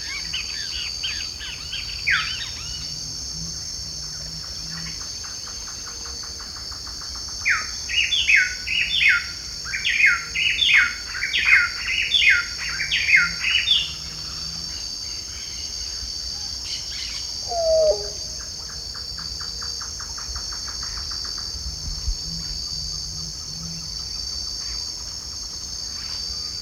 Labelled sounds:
Zigzag Heron (Zebrilus undulatus)
- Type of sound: call